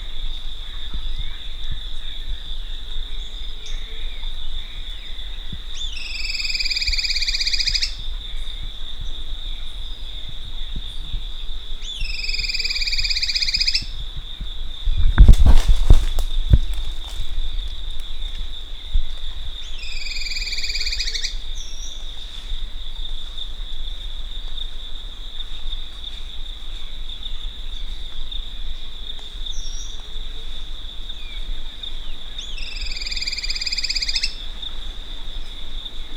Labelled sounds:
White-throated Spadebill (Platyrinchus mystaceus)
- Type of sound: song